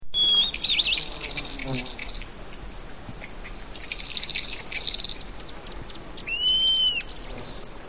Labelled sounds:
Rusty-margined Flycatcher (Myiozetetes cayanensis)
- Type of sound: call
- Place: Flor d'Oro, Noel Kempff Mercado NP, Santa Cruz, Bolivia
- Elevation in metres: 200
- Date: 1994-03-04 18:25
- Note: In marsh vegetation along and in the river